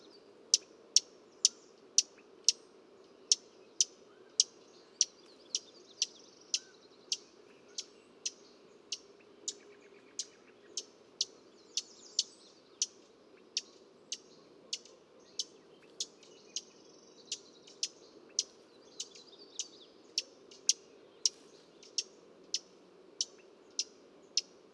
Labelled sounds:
Lincoln's Sparrow (Melospiza lincolnii)
- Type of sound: call
- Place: Domano Park, Canada
- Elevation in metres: 600
- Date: 2022-07-07 07:30